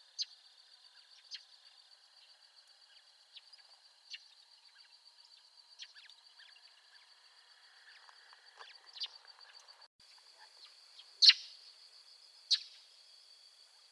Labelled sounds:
Northern Mockingbird (Mimus polyglottos)
- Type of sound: vesper calling